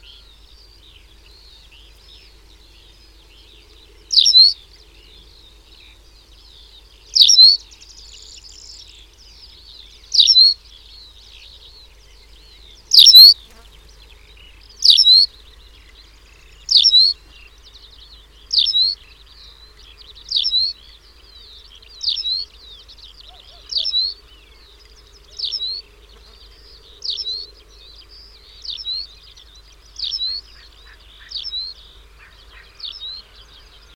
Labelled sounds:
Tawny Pipit (Anthus campestris)
- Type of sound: song